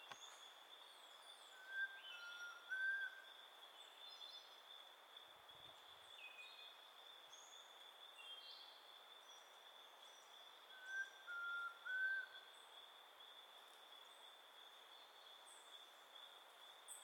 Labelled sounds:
Chestnut-crowned Antpitta (Grallaria ruficapilla)
- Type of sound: song
- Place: Pereira, Risaralda, Colombia
- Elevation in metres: 2000
- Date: 2020-03-10 08:30